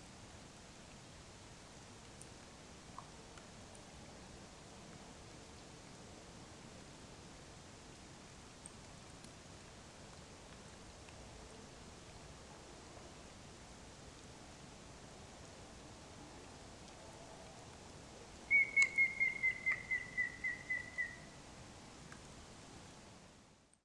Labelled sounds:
Grey-headed Woodpecker (Picus canus)
- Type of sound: song